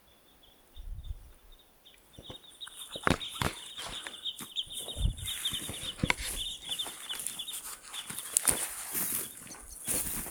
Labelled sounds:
Parrot Crossbill (Loxia pytyopsittacus)
- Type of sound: flight call
- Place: Gmina Choczewo, wejherowski, pomorskie, Poland
- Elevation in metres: 2
- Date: 2018-01-20 09:30